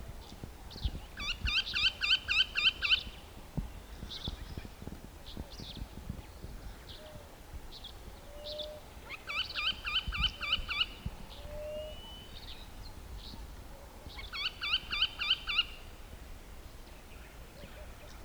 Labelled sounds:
Red-throated Wryneck (Jynx ruficollis)
- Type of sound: call